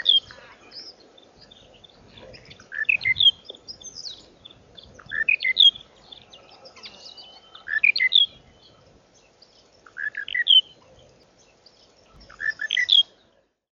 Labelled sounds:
Monotonous Lark (Mirafra passerina)
- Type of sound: song